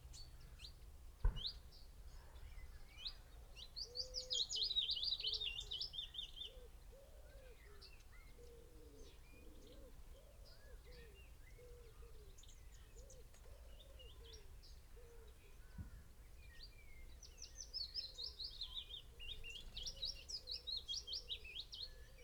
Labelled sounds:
Willow Warbler (Phylloscopus trochilus)